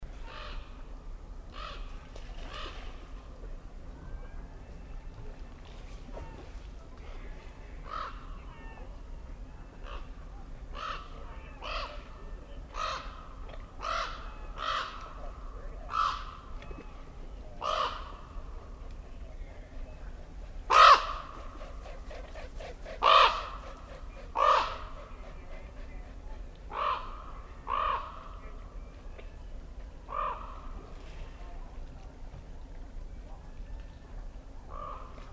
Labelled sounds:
Northern Raven (Corvus corax)
- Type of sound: flight call
- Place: Lower River Platform, Katmai National Park, AK, United States
- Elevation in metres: 20
- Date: 2010-09-15 18:53
- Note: Near the Lower River Platform at Brooks Camp, near the mouth of the Brooks River as it empties into Naknek Lake. Amplified +8 dBu for clarity. Because the bird is in flight, the clip begins rather faint, but increases in amplitude. Clearest calls begin at 0:17.4, then recede again